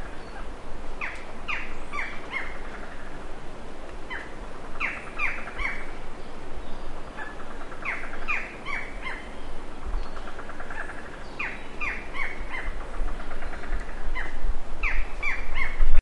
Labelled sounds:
Barred Forest Falcon (Micrastur ruficollis)
- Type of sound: call